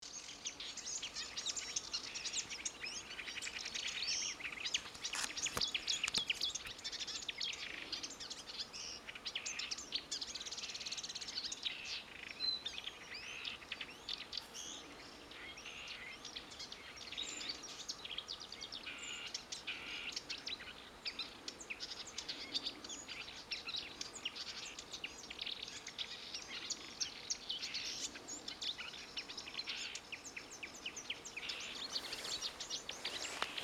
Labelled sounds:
Marsh Warbler (Acrocephalus palustris)
- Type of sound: song
- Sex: male
- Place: Toky, Pidvolochys'kyi district, Ternopil's'ka oblast, Ukraine
- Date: 2020-05-17 12:34